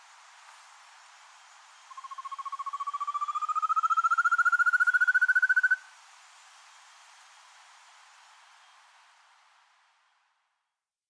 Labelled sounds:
Rufous-tailed Antthrush (Chamaeza ruficauda)
- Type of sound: song
- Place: Macaé de Cima, Nova Friburgo, RJ, Brazil
- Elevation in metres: 950
- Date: 2015-09-16 12:30